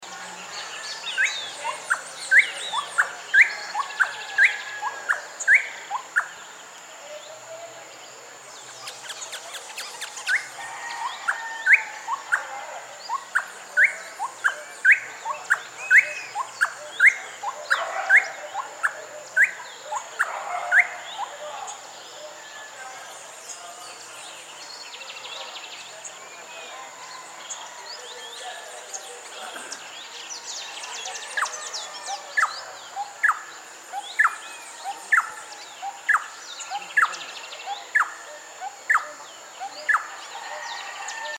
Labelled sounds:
Bicolored Wren (Campylorhynchus griseus)
- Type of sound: song
- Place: Yaviza, Panama
- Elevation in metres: 10
- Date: 2016-12-11